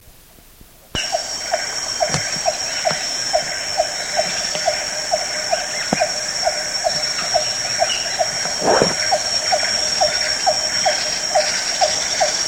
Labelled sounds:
Checker-throated Woodpecker (Chrysophlegma mentale)
- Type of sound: song
- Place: Sabah; Danum Valley, Malaysia